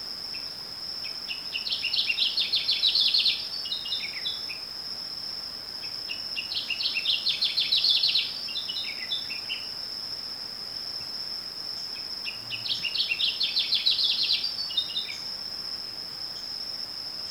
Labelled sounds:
Two-banded Warbler (Myiothlypis bivittata)
- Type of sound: duet